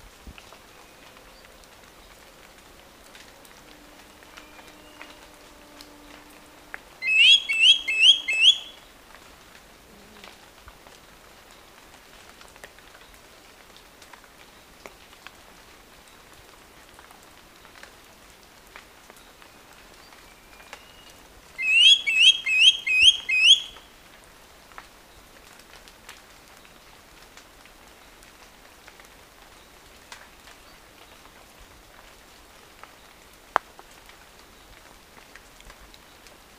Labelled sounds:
Grey-bellied Hawk (Accipiter poliogaster)
- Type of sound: call